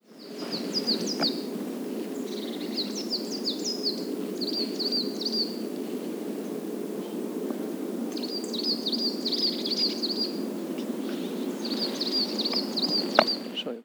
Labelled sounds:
Coal Tit (Periparus ater)
- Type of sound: song
- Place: Tolkkinen, Porvoo, Uusimaa, Finland
- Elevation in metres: 10
- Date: 2018-02-10 08:07